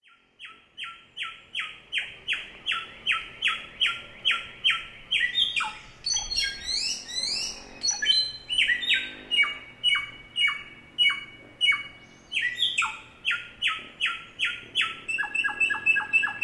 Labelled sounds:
Bare-throated Whistler (Pachycephala nudigula)
- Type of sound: song
- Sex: male
- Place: Satar Mese, Kabupaten Manggarai, Nusa Tenggara Timur, Indonesia
- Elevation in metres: 1500
- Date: 2017-07-14 08:30
- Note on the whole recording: Male singing from fairly open perch under canopy not far from busy road. Two cuts from same bird taken a short time apart included here